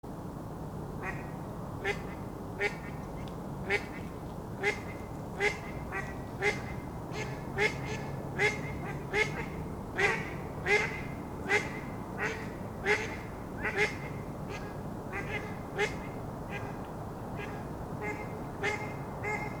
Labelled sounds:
Mallard (Anas platyrhynchos)
- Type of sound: autumn call
- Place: Cheboksary, gorod Cheboksary, Chuvash Republic, Russian Federation
- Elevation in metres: 160
- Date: 2019-09-02 22:30